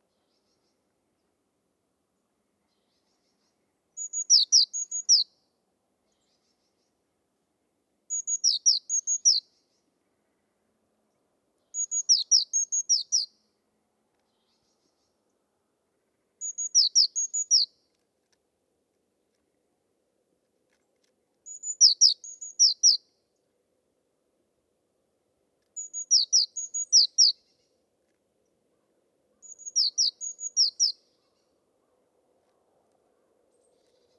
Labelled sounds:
Eurasian Blue Tit (Cyanistes caeruleus)
- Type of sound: song